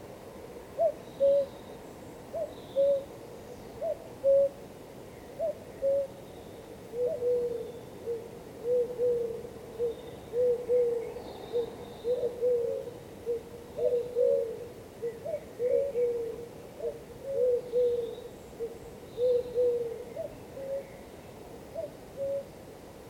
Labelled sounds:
Common Cuckoo (Cuculus canorus)